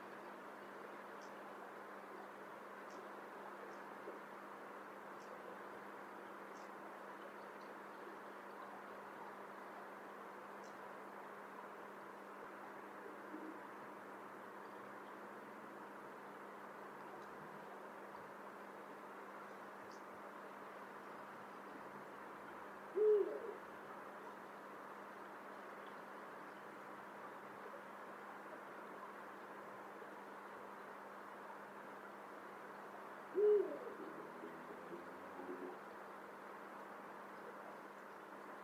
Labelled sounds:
Eurasian Eagle-Owl (Bubo bubo)